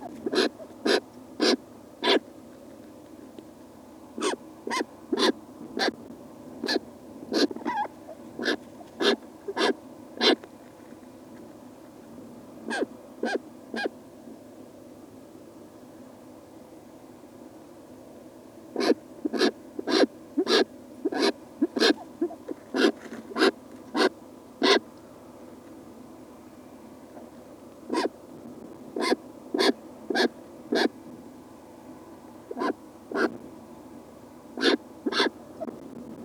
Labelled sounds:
Snow Petrel (Pagodroma nivea)
- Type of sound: call